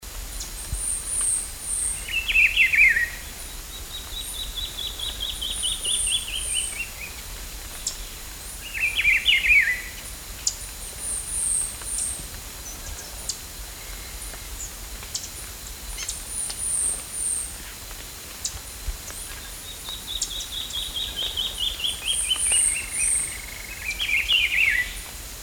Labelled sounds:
Lesser Woodcreeper (Xiphorhynchus fuscus)
- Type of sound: song
- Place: Lençois, Bahia. Road to Remanso, Brazil
- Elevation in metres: 480
- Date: 1997-07-18 07:13